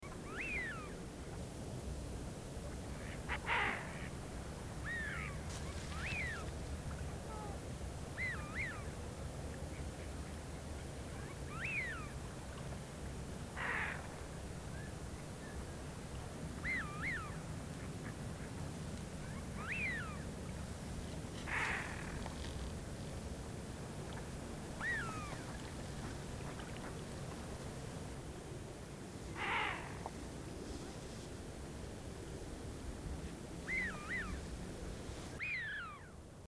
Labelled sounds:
Eurasian Wigeon (Mareca penelope)
- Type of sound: call
- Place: Lake Mjosa Staurstranda, Stange County of Hedmark, Norway
- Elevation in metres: 150
- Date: 2012-10-17